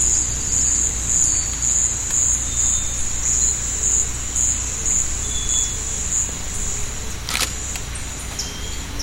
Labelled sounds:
Southern Nightingale-Wren (Microcerculus marginatus)
- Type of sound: song
- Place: Guaduas, Cundinamarca, Colombia
- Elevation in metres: 1300
- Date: 2017-02-12 06:00
- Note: One individual heard on forest interior near a small creek. Recording distance was probably 20 meters